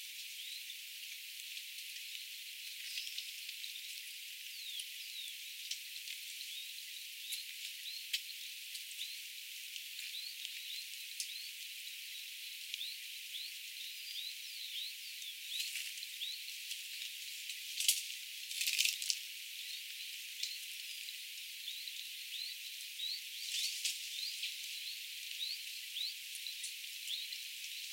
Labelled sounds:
Sickle-winged Guan (Chamaepetes goudotii)
- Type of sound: alarm call
- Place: Cajamarca, Tolima, Colombia
- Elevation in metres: 2800
- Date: 2013-03-23 17:40
- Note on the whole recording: Ref: OHM 438